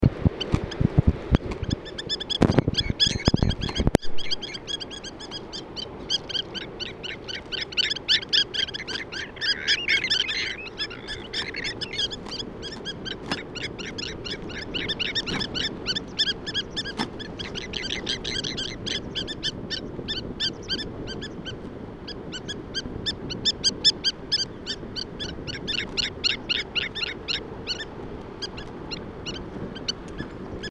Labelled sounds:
Spur-winged Lapwing (Vanellus spinosus)
- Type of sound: alarm call, flight call
- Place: Al Bad', Al Bad, Tabuk Province, Saudi Arabia
- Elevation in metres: 130
- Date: 2021-10-04 12:00